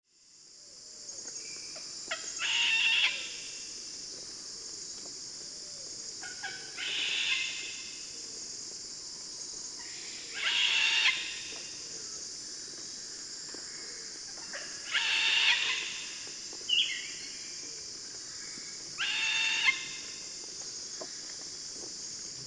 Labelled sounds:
Sulphur-crested Cockatoo (Cacatua galerita)
- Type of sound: alarm call
- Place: Waigeo, Raja Ampat Islands, West Papua, Indonesia
- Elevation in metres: 750
- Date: 2014-12-27 08:38